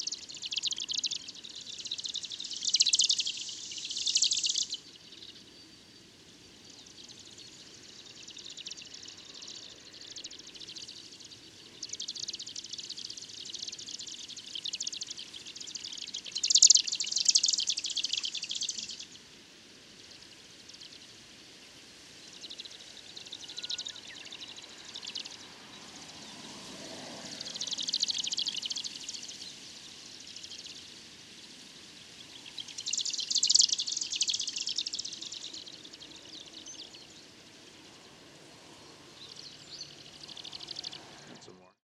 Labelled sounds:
Marsh Grassbird (Helopsaltes pryeri)